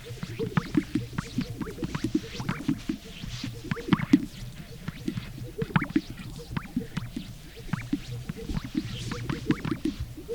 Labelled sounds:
Sage Grouse (Centrocercus urophasianus)
- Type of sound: song